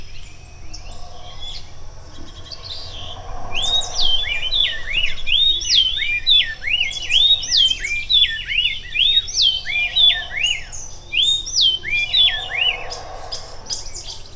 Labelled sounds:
Spot-breasted Wren (Pheugopedius maculipectus)
- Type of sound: song
- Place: Chan Chich lodge, Belize
- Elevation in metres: 140
- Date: 2019-03-08 06:09